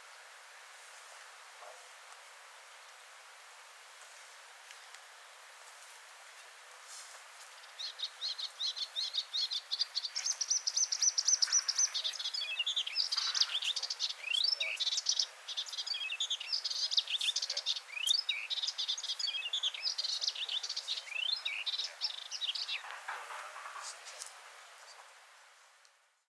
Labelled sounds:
Melodious Warbler (Hippolais polyglotta)
- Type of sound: song